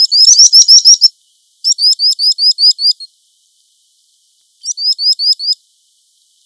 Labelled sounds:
Common Sandpiper (Actitis hypoleucos)
- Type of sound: call
- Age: adult
- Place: City of Matlosana (near Klerksdorp), Southern DC, North West, South Africa
- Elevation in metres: 1400
- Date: 2020-12-04 15:30